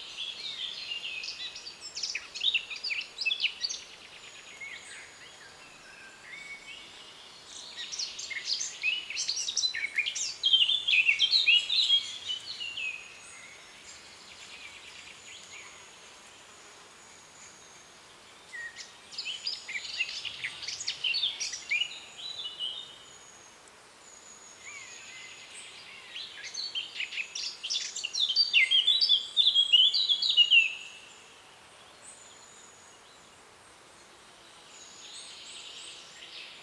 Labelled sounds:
Eurasian Blackcap (Sylvia atricapilla)
- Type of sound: song